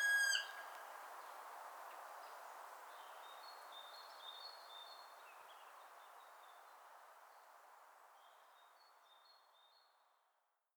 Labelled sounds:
Black Woodpecker (Dryocopus martius)